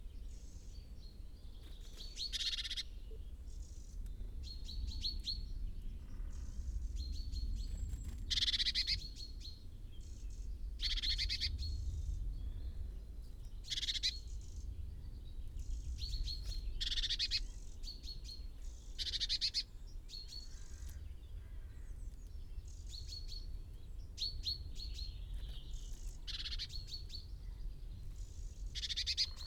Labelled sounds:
Great Tit (Parus major)
- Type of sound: call
- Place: Ryedale District (near West Lutton), North Yorkshire, England, United Kingdom
- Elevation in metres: 100
- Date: 2015-02-14 08:11